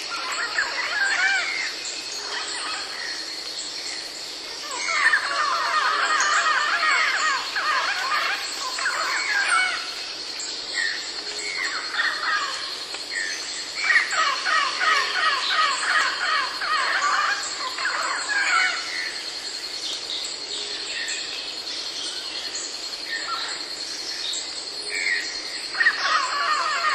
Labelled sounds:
Red-browed Amazon (Amazona rhodocorytha)